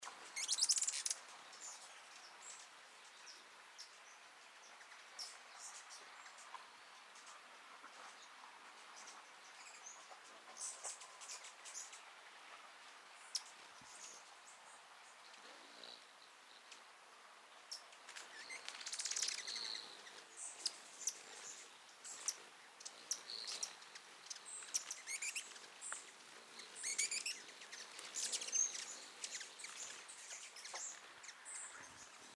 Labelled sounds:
Rivoli's Hummingbird (Eugenes fulgens)
- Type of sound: call
- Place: Portal, Arizona, United States
- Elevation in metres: 1400
- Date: 2012-08-21 16:46
- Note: mix of rattles and whinnies during interactions around a feeder